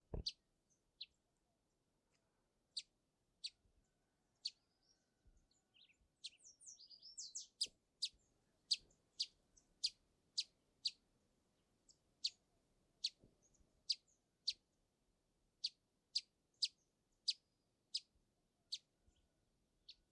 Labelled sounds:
Mangrove Warbler (Setophaga petechia)
- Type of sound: call, song
- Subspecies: gundlachi
- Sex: female, male
- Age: adult
- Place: Manglar, El Rosario, Puerto Esperanza, Viñales, Pinar del Río, Cuba
- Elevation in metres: 10
- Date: 2021-03-16 08:30
- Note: female calling focussed, male singing in the background